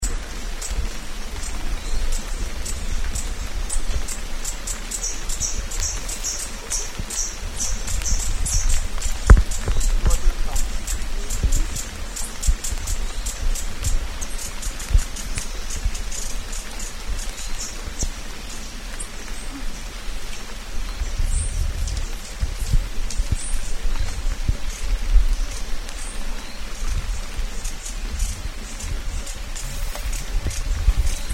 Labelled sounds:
Speckled Hummingbird (Adelomyia melanogenys)
- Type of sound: call
- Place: Rogitama (Reserva Principe de Arcabuco), Colombia
- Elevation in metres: 2200
- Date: 2008-10-31 03:15